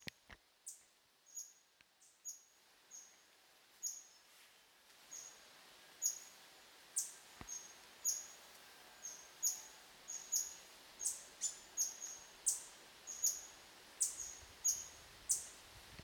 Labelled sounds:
Violet Sabrewing (Campylopterus hemileucurus)
- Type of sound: song
- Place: Selvatura, Monteverde, Provincia de Guanacaste, Costa Rica
- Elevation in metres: 1600
- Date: 2019-02-15 13:25